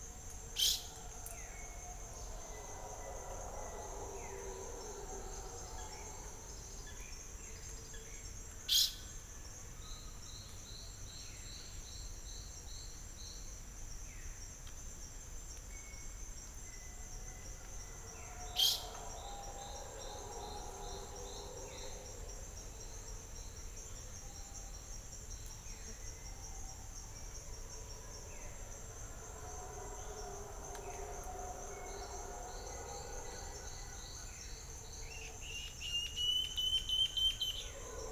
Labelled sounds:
Olivaceous Flatbill (Rhynchocyclus olivaceus)
- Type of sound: song
- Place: Pipeline Road, Soberania National Park, Panama
- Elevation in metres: 70
- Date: 2017-04-07 07:17
- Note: Both songs are shown here, with no editing. Trill at 0:00, 0:08, and 0:18 and alternate song at 0:35. Striped Rocket Frog sings at 0:19